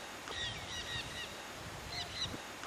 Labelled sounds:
Jandaya Parakeet (Aratinga jandaya)
- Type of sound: flight call
- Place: Monte Alegre Rio Paranã-Comunidade Sucuri-Bocão, Brazil
- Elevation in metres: 340
- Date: 2023-03-24 17:31